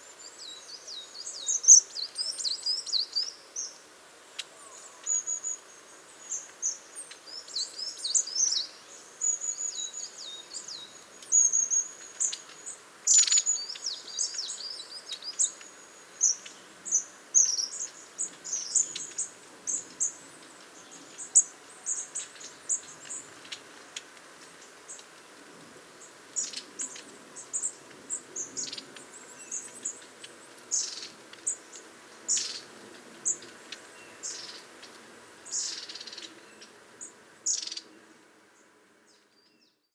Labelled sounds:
Long-tailed Tit (Aegithalos caudatus)
- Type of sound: call